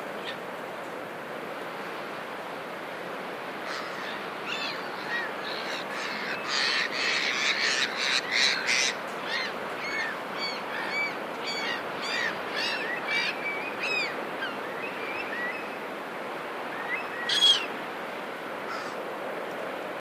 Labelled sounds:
Black-headed Gull (Chroicocephalus ridibundus)
- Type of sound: call